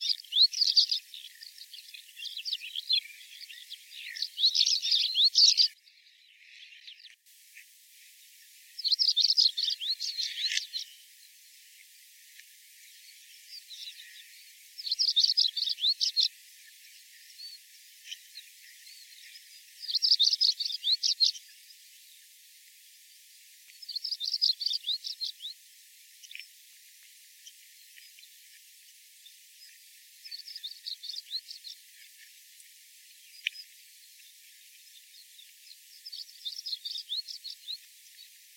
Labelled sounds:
Przevalski's Finch (Urocynchramus pylzowi)
- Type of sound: song
- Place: Qinghai; about 2 hours out of Yushu, China
- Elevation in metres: 4300
- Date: 2005-06-16
- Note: Previously published on AVoCet as AV4345. Certainty: seen. ID determined by: 100%. GPS: very rough estimate, from Threatened Birds of Asia for Yu Shu. Habitat: from bush, near the top of a ridge on a very steep scrub-covered slope. noise reduction